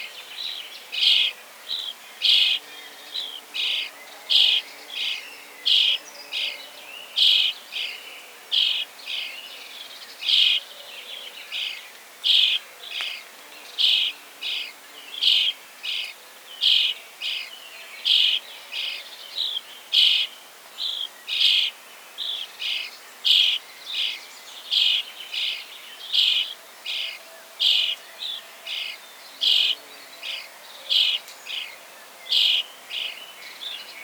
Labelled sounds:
Common Starling (Sturnus vulgaris)
- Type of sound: begging call